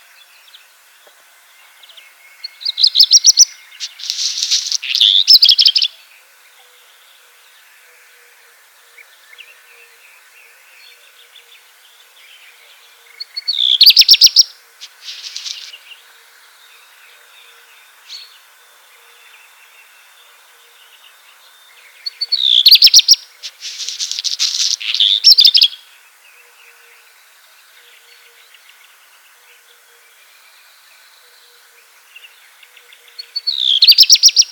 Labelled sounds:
Black Redstart (Phoenicurus ochruros)
- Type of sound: song